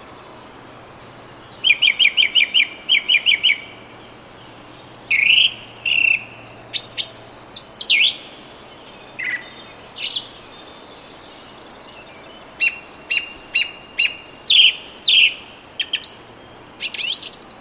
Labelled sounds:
Song Thrush (Turdus philomelos)
- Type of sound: song